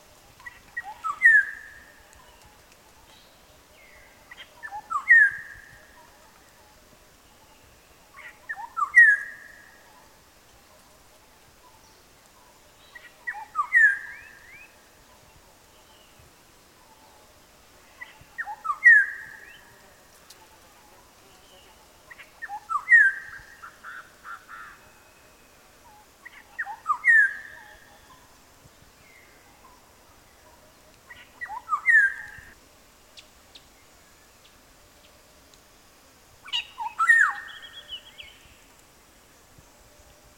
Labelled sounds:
Black-hooded Oriole (Oriolus xanthornus)
- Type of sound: song
- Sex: male
- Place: Sabsadao Station, Thablan National Park, Thailand
- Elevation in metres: 280
- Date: 2014-03-11 10:30
- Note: One male a few m up in trees, in open forest with tall trees and grass, east of ranger station